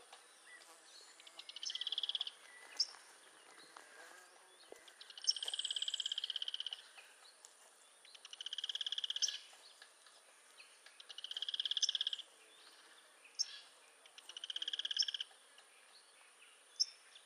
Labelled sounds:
Yellow-chinned Spinetail (Certhiaxis cinnamomeus)